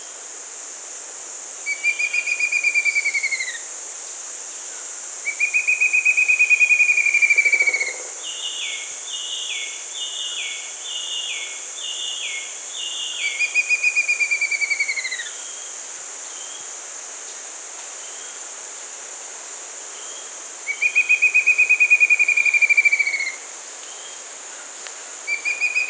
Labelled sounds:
Spot-crowned Antvireo (Dysithamnus puncticeps)
- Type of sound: song
- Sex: female, male
- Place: Achiote Road, Colón, Panama
- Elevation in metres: 110
- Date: 2019-01-26 10:00
- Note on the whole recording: Song of a pair. Female starts followed by male. Female sings two succesive strophes at 25secs. & 39secs